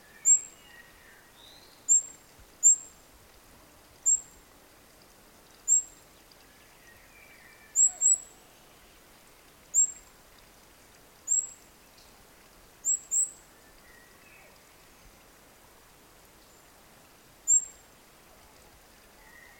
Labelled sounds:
Goldcrest (Regulus regulus)
- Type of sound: call